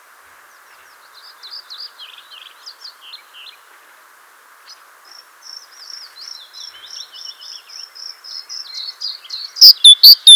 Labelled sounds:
Bluethroat (Luscinia svecica)
- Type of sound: song